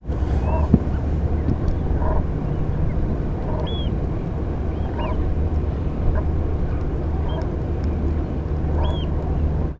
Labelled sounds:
Brant Goose (Branta bernicla)
- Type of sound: call
- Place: Nordfriesland (near Sylt), Schleswig-Holstein, Germany
- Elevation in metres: 0
- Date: 2021-10-11 10:00